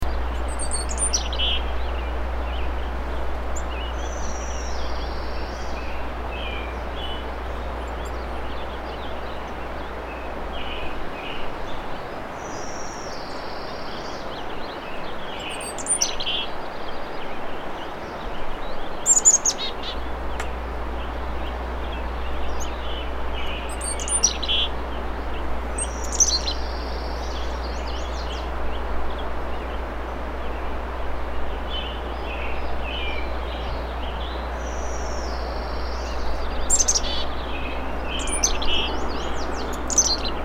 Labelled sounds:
Black-capped Chickadee (Poecile atricapillus)
- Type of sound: call
- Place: Nature Conservancy South Fork Preserve, San Miguel County, Colorado, United States
- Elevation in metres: 2500
- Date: 2014-06-25 09:20
- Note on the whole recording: Tinkly calls and chick-a-dee notes interspersed, given from tall willow grove near boardwalk and observation platform